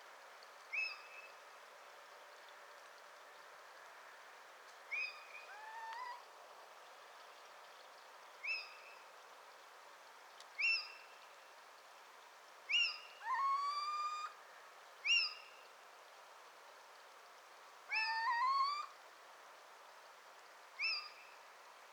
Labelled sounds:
Little Owl (Athene noctua)
- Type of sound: song